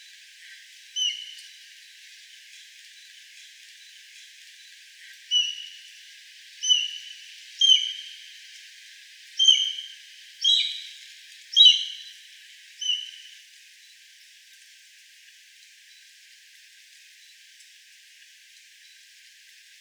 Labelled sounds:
Black-and-white Hawk-Eagle (Spizaetus melanoleucus)
- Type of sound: song